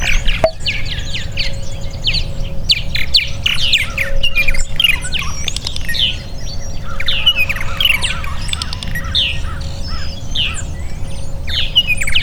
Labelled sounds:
Purple Martin (Progne subis)
- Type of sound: call, song
- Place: 1 (near Shreveport), Caddo Parish, Louisiana, United States
- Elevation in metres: 60
- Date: 2015-03-20 08:46